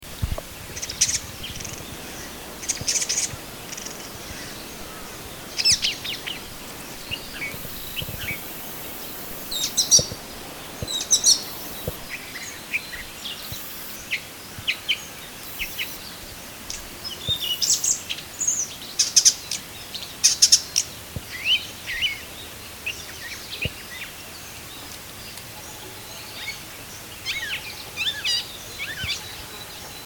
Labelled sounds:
Bay-backed Shrike (Lanius vittatus)
- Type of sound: song
- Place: Masinagudi, Tamil Nadu, India
- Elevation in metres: 950
- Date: 2010-01-24